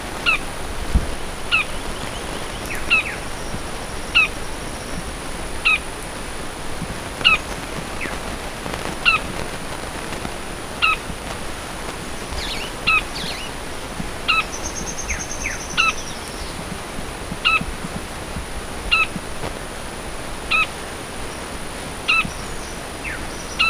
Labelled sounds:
Red-and-white Spinetail (Certhiaxis mustelinus)
- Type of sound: call, song
- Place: Itapiranga, Amazonas, Brazil
- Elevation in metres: 10
- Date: 2016-07-02 07:30